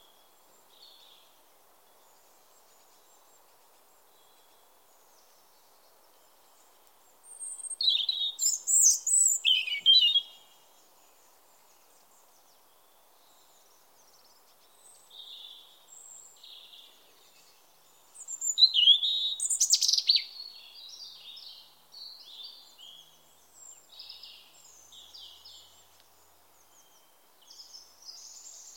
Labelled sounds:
European Robin (Erithacus rubecula)
- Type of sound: song